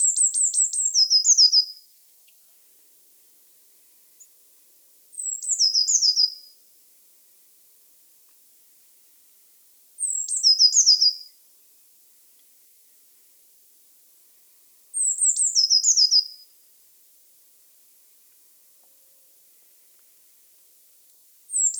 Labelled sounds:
Eurasian Blue Tit (Cyanistes caeruleus)
- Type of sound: song